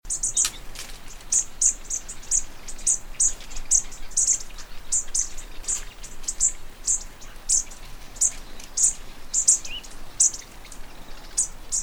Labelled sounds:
American Bushtit (Psaltriparus minimus)
- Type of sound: call
- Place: Swan Lake, Victoria, Vancouver Island, BC, Canada
- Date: 2012-09-09 07:29